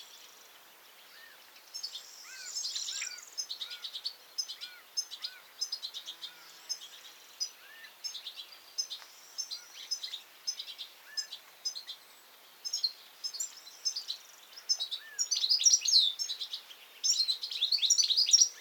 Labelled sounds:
European Goldfinch (Carduelis carduelis)